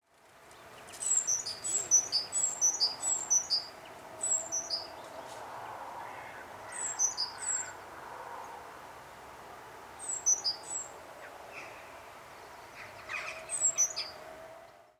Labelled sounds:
Great Tit (Parus major)
- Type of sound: alarm call
- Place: Cordes-sur-Ciel, Tarn, Occitanie, France
- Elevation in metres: 280
- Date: 2022-01-16 11:40